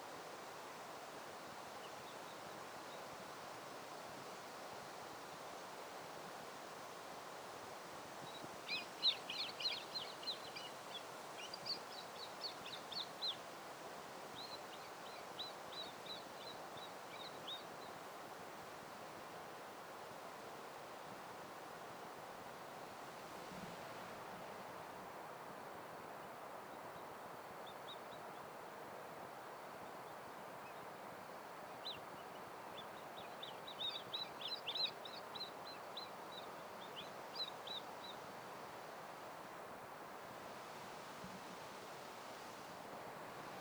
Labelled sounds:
Biscutate Swift (Streptoprocne biscutata)
- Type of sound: flight call